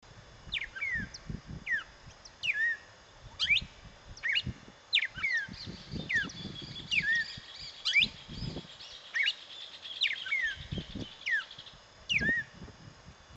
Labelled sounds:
Red-crested Cardinal (Paroaria coronata)
- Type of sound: song
- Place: Campanero, near Minas, Lavalleja, Uruguay
- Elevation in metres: 00
- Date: 2006-02-12 16:30